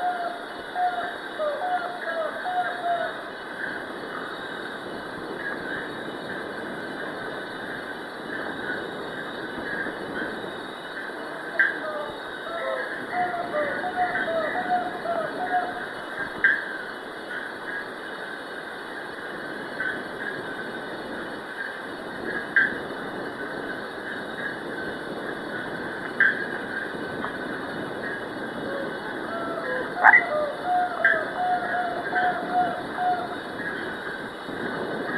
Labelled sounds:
Guadalcanal Owl (Athene granti)
- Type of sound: song